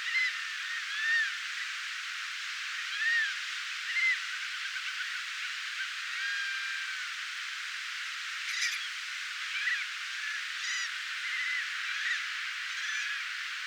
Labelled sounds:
Grey Gull (Leucophaeus modestus)